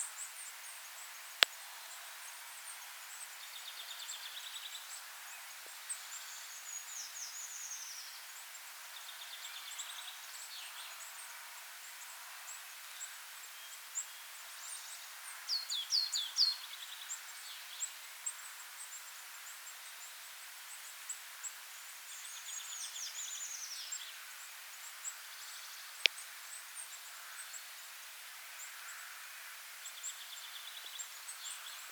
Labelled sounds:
Coal Tit (Periparus ater)
- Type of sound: call